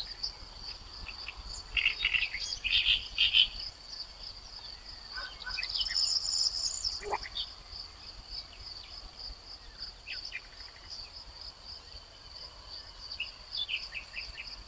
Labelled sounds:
Great Reed Warbler (Acrocephalus arundinaceus)
- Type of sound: song